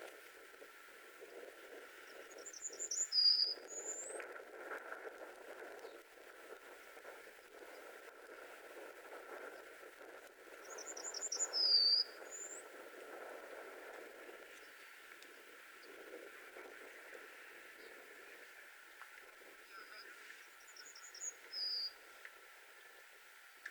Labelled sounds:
Yellowhammer (Emberiza citrinella)
- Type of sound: song